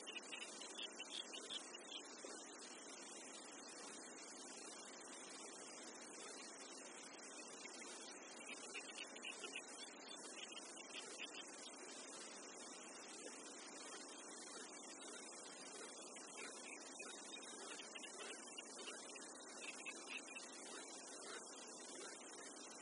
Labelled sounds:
Great Reed Warbler (Acrocephalus arundinaceus)
- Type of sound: song